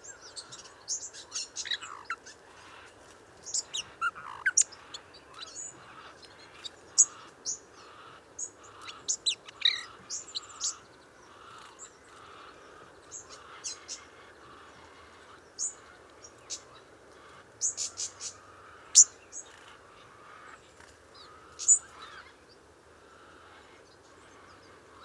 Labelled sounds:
Brown Thornbill (Acanthiza pusilla)
- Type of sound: call